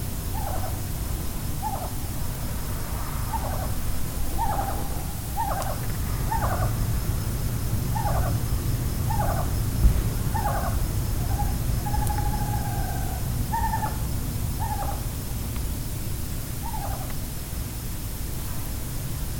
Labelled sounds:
Western Screech Owl (Megascops kennicottii)
- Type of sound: call